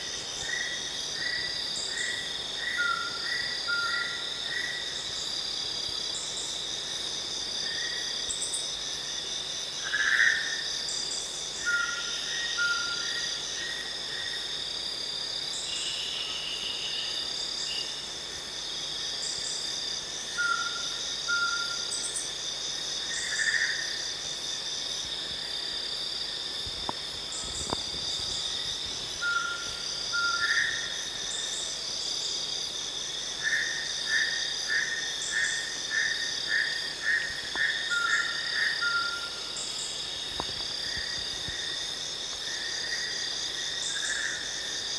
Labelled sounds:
Mountain Scops Owl (Otus spilocephalus)
- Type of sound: song
- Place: Ranau District (near Kundasang), Bahagian Pantai Barat, Sabah, Malaysia
- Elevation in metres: 1700
- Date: 1982-11-07 20:30